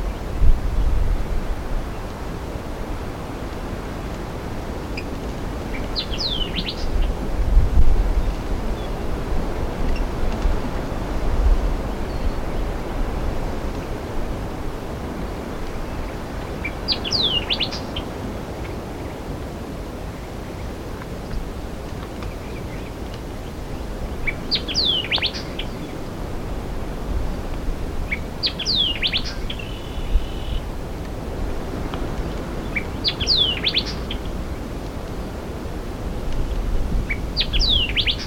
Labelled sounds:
White-eyed Vireo (Vireo griseus)
- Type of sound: song